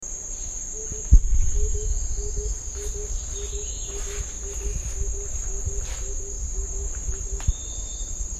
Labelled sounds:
Gilded Barbet (Capito auratus)
- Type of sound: song
- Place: Allpahuayo-Mishana Reserve, Loreto, Peru
- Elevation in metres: 100
- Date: 2006-10-09 07:00
- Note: Bird not seen, though seemingly rather close